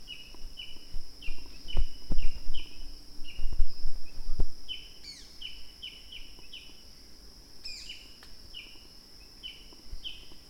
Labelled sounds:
Yellow-whiskered Greenbul (Eurillas latirostris)
- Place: Kinkiizi (near Buhoma), Wilaya ya Kanungu, Mkoa wa Magharibi, Uganda
- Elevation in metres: 1600
- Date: 2005-11-02 13:15
- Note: No modification. No exact coordinates, along the main trail in the rainforest